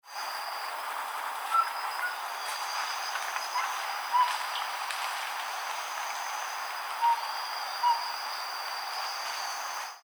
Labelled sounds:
Crested Guan (Penelope purpurascens)
- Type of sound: alarm call, call
- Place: Reserva Las Tangaras, Mindo, Pichincha, Ecuador
- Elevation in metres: 1400
- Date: 2013-12-12 17:44
- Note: One individual calling to another after being flushed. Habitat: secondary forest